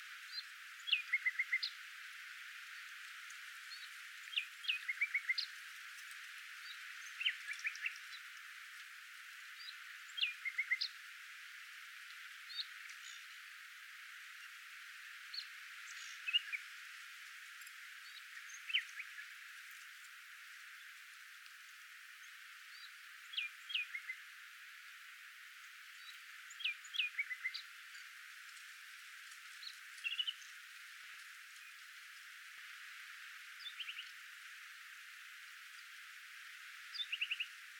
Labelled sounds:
Common Nightingale (Luscinia megarhynchos)
- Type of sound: song
- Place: Campo de Belchite (near Belchite), Zaragoza, Aragón, Spain
- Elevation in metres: 260
- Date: 2023-05-12 20:00